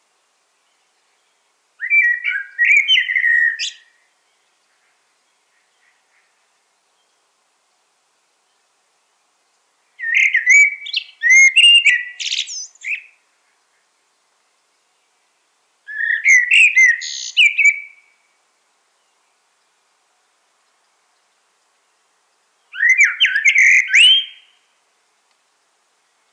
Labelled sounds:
Common Blackbird (Turdus merula)
- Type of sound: song